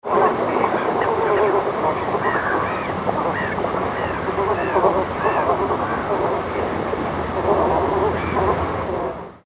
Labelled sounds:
Chilean Flamingo (Phoenicopterus chilensis)
- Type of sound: song
- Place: Península de Valdés, Chubut, Argentina
- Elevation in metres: 20
- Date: 1994-10-14